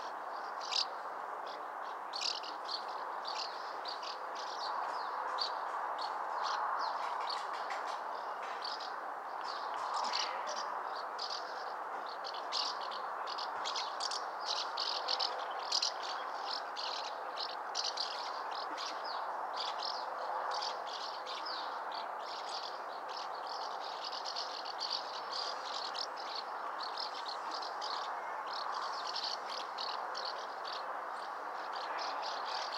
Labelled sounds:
Common House Martin (Delichon urbicum)
- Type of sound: flight call